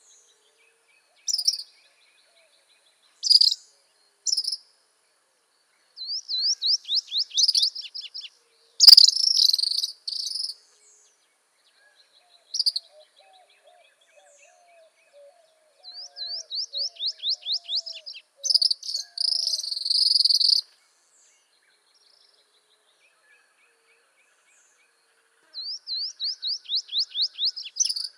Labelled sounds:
Cinnamon-rumped Seedeater (Sporophila torqueola)
- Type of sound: song